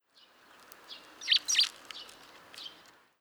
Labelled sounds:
Eurasian Tree Sparrow (Passer montanus)
- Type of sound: call
- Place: Tartu, Tartu City, Tartu maakond, Estonia
- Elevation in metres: 70
- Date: 2021-01-19 11:00
- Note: Slit calls. HPF, NR